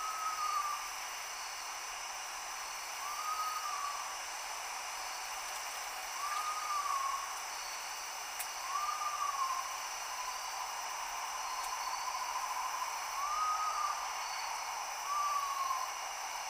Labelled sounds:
Eastern Screech Owl (Megascops asio)
- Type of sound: call